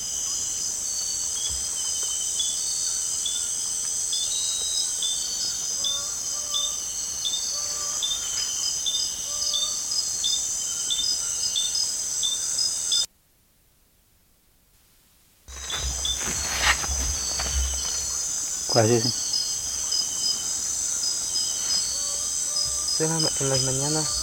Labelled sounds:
Slaty-backed Forest Falcon (Micrastur mirandollei)
- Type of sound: song